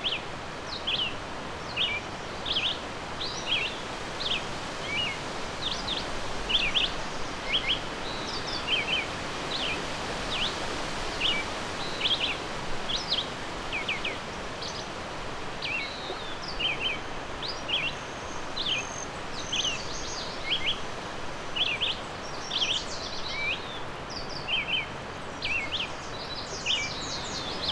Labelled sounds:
Red-eyed Vireo (Vireo olivaceus)
- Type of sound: song